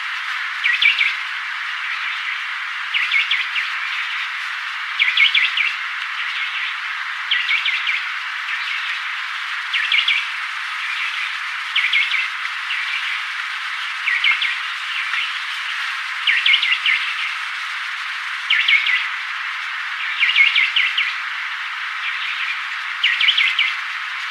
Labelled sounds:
Crissal Thrasher (Toxostoma crissale)
- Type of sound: call
- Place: Bill Williams River National Wildlife Refuge, Mohave County, Arizona, United States
- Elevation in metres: 170
- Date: 2015-07-28 10:30